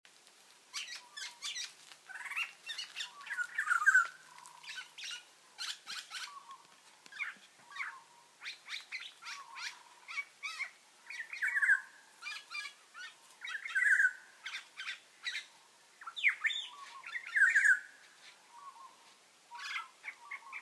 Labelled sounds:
Olive-backed Oriole (Oriolus sagittatus)
- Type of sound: call, song
- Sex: male
- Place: Broome Bird Observatory, Western Australia, Australia
- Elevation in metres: 20
- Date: 2016-06-29 07:48
- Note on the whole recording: Male; variety of calls. Typical calls from 2:00 onwards